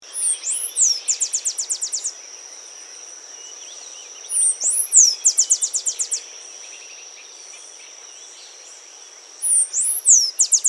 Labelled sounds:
Black-capped Sparrow (Arremon abeillei)
- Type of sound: song
- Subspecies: abeillei
- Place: Ayampe, Manabi, Ecuador
- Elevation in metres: 50
- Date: 2008-01-16 07:00